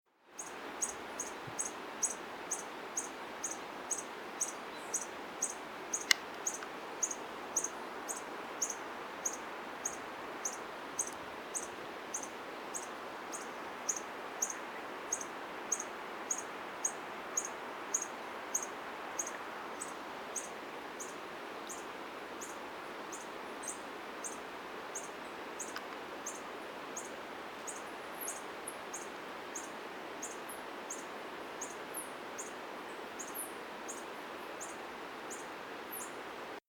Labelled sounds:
White-tailed Emerald (Microchera chionura)
- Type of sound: call
- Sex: female
- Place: Cloudbridge Nature Reserve, Rivas, Pérez Zeledón, San José, Costa Rica
- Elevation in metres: 1600
- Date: 2016-09-03 10:00